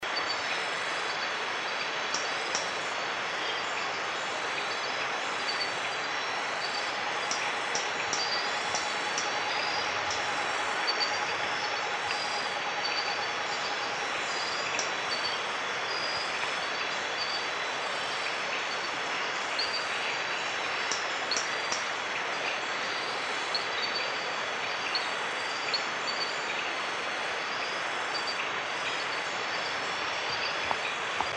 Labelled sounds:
Black-capped Screech Owl (Megascops atricapilla)
- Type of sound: song
- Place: Fazenda Angelim, Estação Ecológica de Murici, Murici, Alagoas, Brazil
- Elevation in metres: 270
- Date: 2018-03-25 20:25